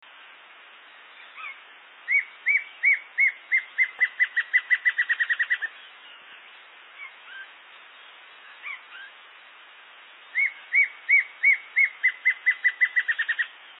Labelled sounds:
Plain Antvireo (Dysithamnus mentalis)
- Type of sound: song
- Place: Reserva Volta Velha, Itapoá, SC, Brazil
- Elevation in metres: 10